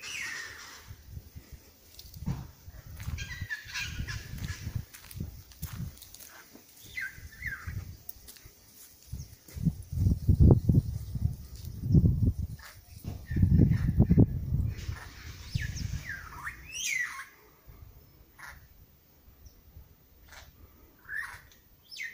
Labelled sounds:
Satin Bowerbird (Ptilonorhynchus violaceus)